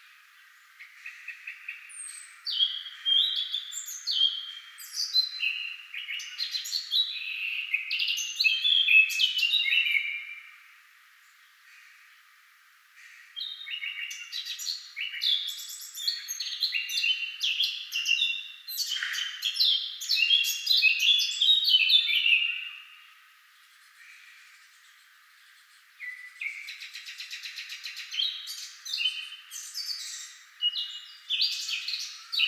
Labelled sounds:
Eurasian Blackcap (Sylvia atricapilla)
- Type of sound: song